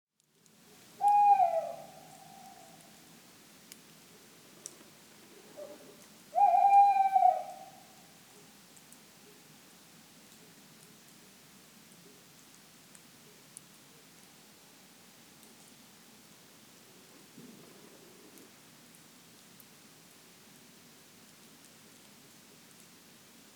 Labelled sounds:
Tawny Owl (Strix aluco)
- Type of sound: song
- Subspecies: willkonskii
- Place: Darkesh, Maneh Va Samalqan, North Khorasan Province, Iran
- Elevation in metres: 1600
- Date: 2022-04-29 20:45